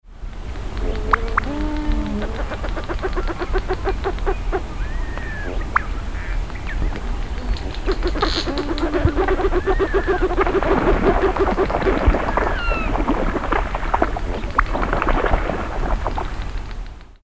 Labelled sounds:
Black-headed Duck (Heteronetta atricapilla)
- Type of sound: call
- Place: La Verdosa, 25 de Mayo, Buenos Aires, Argentina
- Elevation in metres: 25
- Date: 2001-10-20